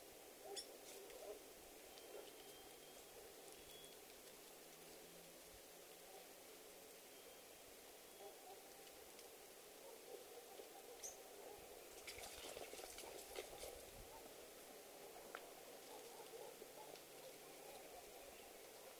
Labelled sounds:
Serra do Mar Tyrannulet (Phylloscartes difficilis)
- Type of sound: call